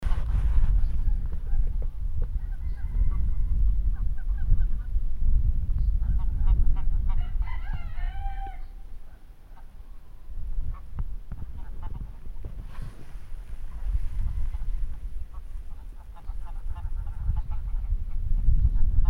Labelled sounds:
Greylag Goose (Anser anser)
- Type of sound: call, song
- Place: Gmina Świątki (near Kwiecewo), olsztyński, warmińsko-mazurskie, Poland
- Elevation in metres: 110
- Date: 2019-03-02 09:00